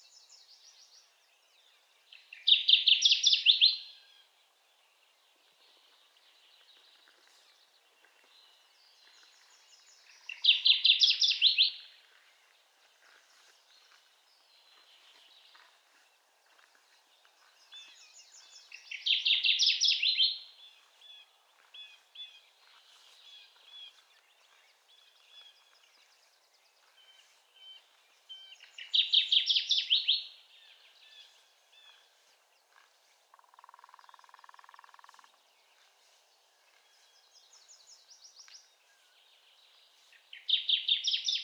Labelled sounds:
Kirtland's Warbler (Setophaga kirtlandii)
- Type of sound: song